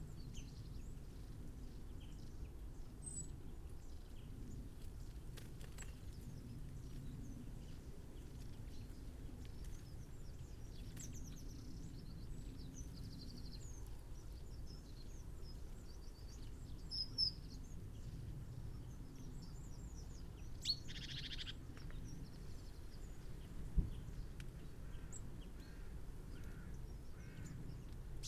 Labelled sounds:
Great Tit (Parus major)
- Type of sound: call